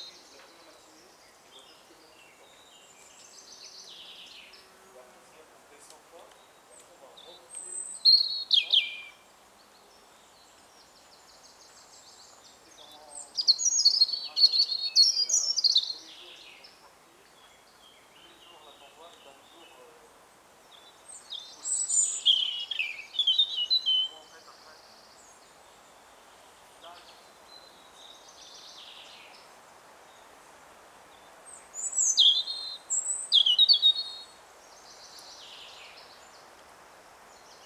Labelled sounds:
European Robin (Erithacus rubecula)
- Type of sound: song